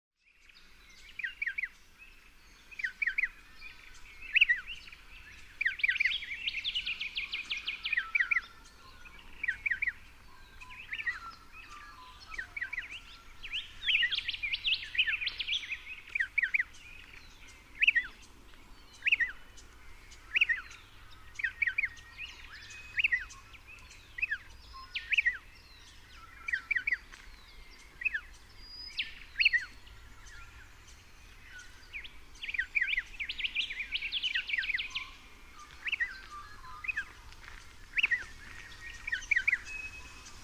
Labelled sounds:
Striated Pardalote (Pardalotus striatus)
- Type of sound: song
- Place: One Eye State Forest, Heathcote, Victoria, Australia
- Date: 2023-10-15 12:00